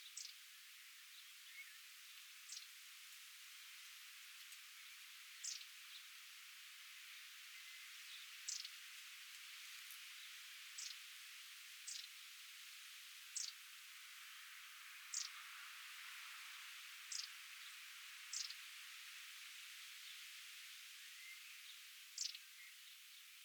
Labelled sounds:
Long-tailed Tit (Aegithalos caudatus)
- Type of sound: call